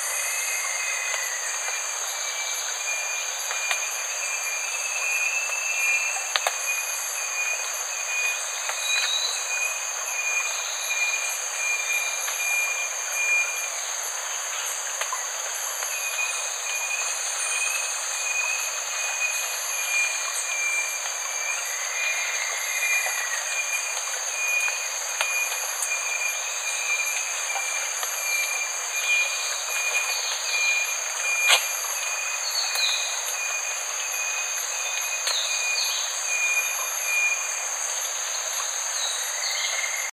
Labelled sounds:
Rondonia Bushbird (Clytoctantes atrogularis)
- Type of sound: song